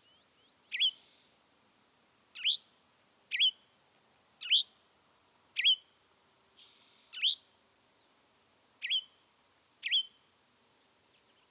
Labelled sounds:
Grey Vireo (Vireo vicinior)